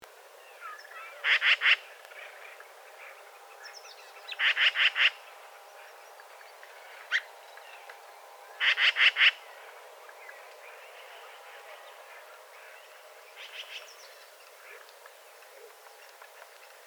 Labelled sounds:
Yellow-billed Magpie (Pica nuttalli)
- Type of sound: call
- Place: Happy Canyon Road, Santa Barbara Co., California, United States
- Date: 2009-01-05 07:30